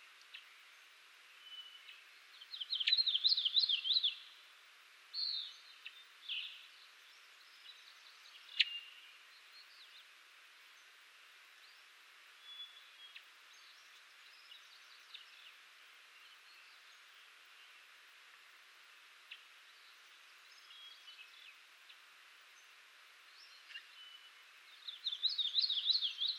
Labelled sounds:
Hepatic Tanager (Piranga hepatica)
- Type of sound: call